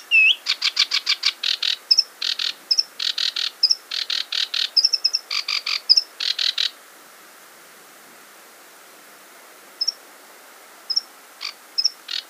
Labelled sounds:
Marsh Warbler (Acrocephalus palustris)
- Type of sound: song